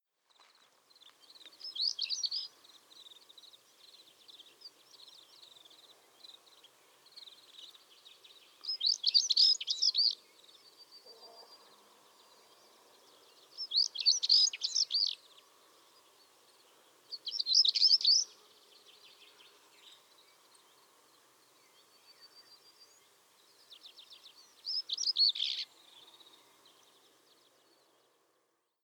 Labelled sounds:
European Stonechat (Saxicola rubicola)
- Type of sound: song
- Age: adult
- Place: Uddel, Apeldoorn, Gelderland, Netherlands
- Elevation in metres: 50
- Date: 2021-05-17 20:51